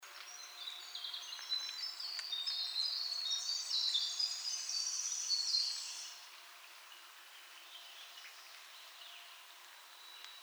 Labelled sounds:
Winter Wren (Troglodytes hiemalis)
- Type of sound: song
- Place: Beaver Lake Recreation Site, Liard Highway Km 10, British Columbia, Canada
- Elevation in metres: 550
- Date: 2014-06-15 06:13
- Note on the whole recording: Individual No 2, natural vocalization